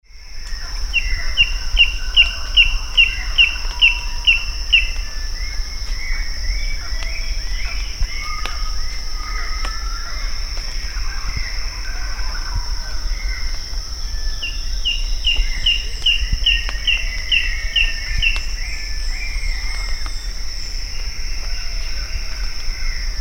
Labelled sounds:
Bamboo Antshrike (Cymbilaimus sanctaemariae)
- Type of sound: song
- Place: ARCC, Madre de Dios, Peru
- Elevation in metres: 150
- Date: 2009-07-30 06:05